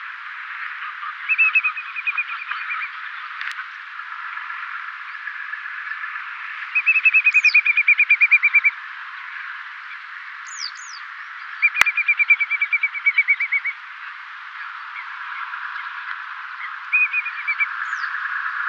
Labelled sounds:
Eurasian Whimbrel (Numenius phaeopus)
- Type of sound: flight call
- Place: Aerdt, Rijnwaarden, Gelderland, Netherlands
- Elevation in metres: 10
- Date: 2017-04-24 14:55